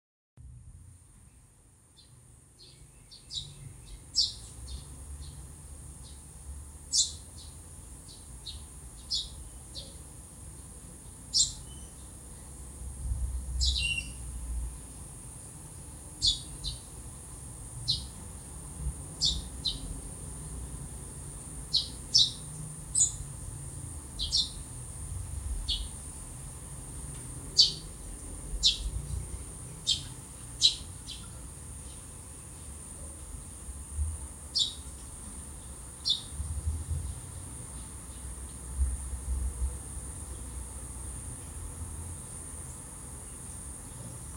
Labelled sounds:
Eurasian Tree Sparrow (Passer montanus)
- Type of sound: call, song
- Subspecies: malaccensis
- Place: Stapok area of Batu Kawa, Bahagian Kuching, Sarawak, Malaysia
- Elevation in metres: 20
- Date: 2018-11-14 07:03
- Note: A small group was foraging just from the window. This species has virtually no fear of humans and I regularly see them bring breadcrumbs to my place to eat. This recording was unmodified